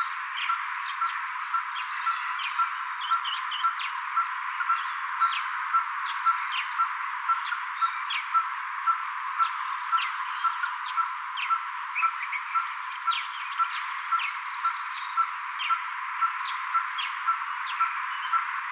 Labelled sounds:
Red-fronted Tinkerbird (Pogoniulus pusillus)
- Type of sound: song